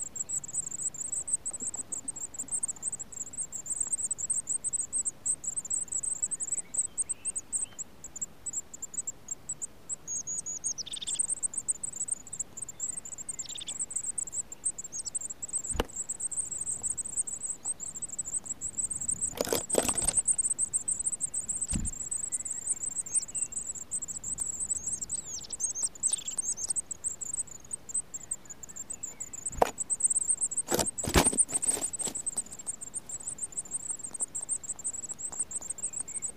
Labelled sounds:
European Crested Tit (Lophophanes cristatus)
- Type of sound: begging call